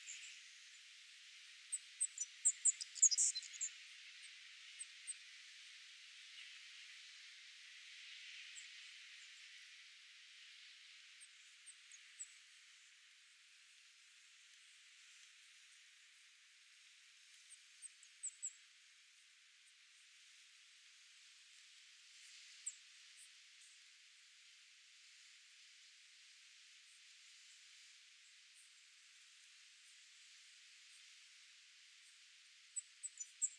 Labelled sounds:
Savannah Sparrow (Passerculus sandwichensis)